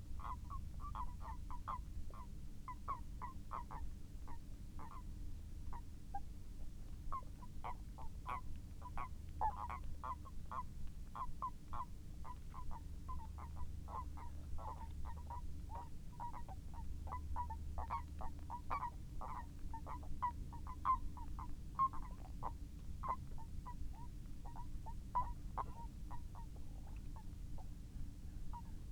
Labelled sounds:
Common Toad (Bufo bufo)
- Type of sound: advertisement call